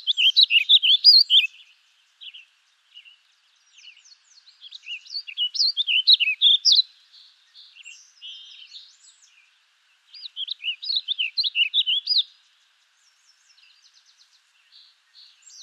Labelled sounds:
Warbling Vireo (Vireo gilvus)
- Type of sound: song